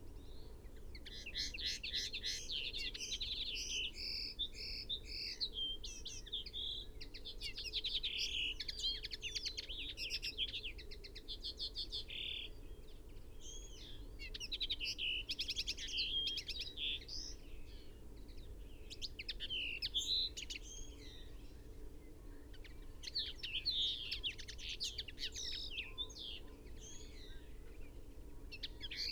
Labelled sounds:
Common Linnet (Linaria cannabina)